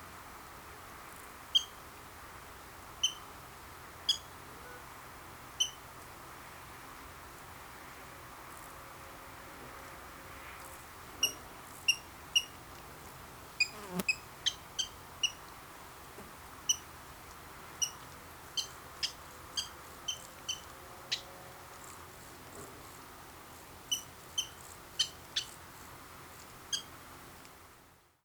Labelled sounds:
Water Rail (Rallus aquaticus)
- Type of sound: call